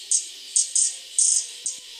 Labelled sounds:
Speckled Hummingbird (Adelomyia melanogenys)
- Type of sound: call
- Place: Napo: 'Cabañas San Isidro', 1-2 km SW Cosanga, Ecuador
- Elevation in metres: 2100
- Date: 2024-03-10 12:17